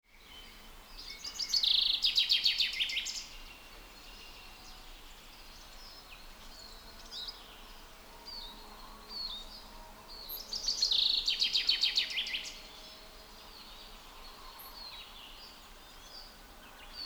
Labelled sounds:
Common Chaffinch (Fringilla coelebs)
- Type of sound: song
- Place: Gmina Lipowiec Kościelny, mławski, mazowieckie, Poland
- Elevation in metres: 160
- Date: 2017-04-01 06:30